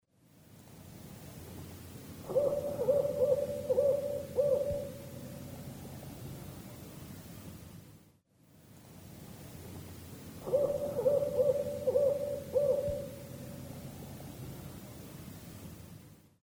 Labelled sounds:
Fulvous Owl (Strix fulvescens)
- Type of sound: Song
- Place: paraiso azul, Guatemala
- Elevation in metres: 1700
- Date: 2011-02-08 10:00
- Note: No playback. Bird not seen. Same short series repeated for convenience